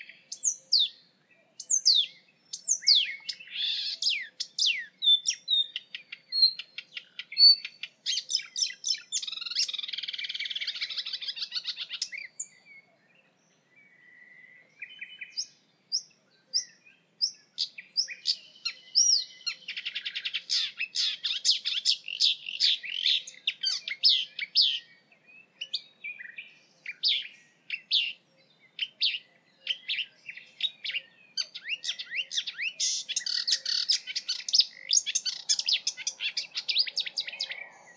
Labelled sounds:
Marsh Warbler (Acrocephalus palustris)